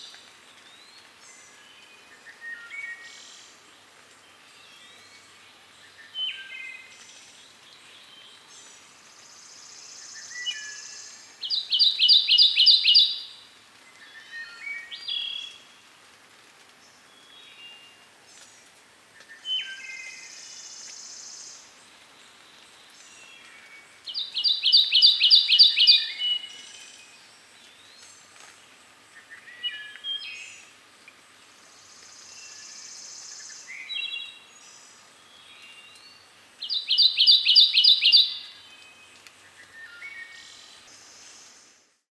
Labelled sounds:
Kentucky Warbler (Geothlypis formosa)
- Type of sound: song